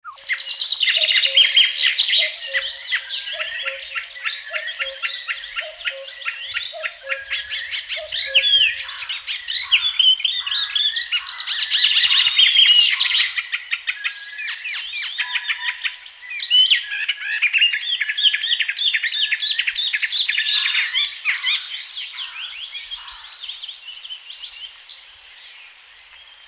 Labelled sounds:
Icterine Warbler (Hippolais icterina)
- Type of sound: song
- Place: Hornborgasjön, Västra Götaland, Sweden
- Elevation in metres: 120
- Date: 1965-06-13 00:00